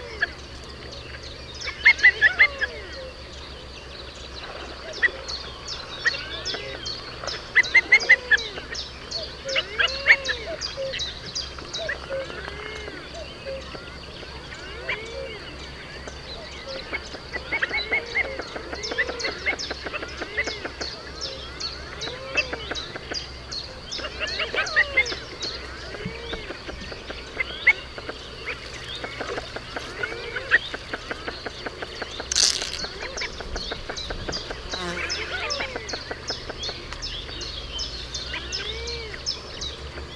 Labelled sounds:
Common Pochard (Aythya ferina)